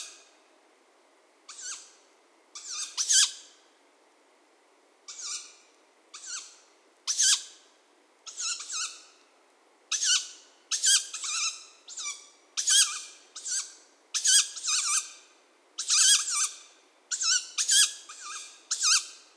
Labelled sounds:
Tawny Owl (Strix aluco)
- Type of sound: begging call